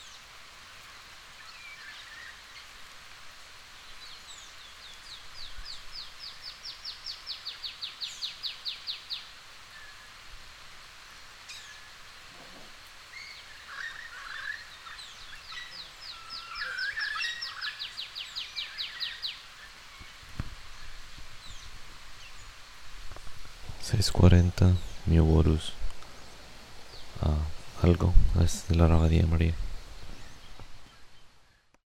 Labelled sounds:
Buff-rumped Warbler (Myiothlypis fulvicauda)
- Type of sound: song